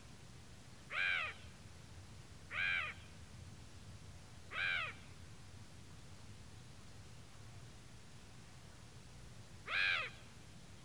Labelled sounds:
Northern Raven (Corvus corax)
- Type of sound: call